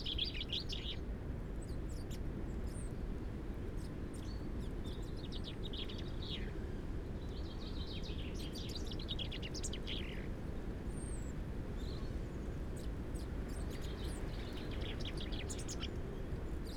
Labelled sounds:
Common Chaffinch (Fringilla coelebs)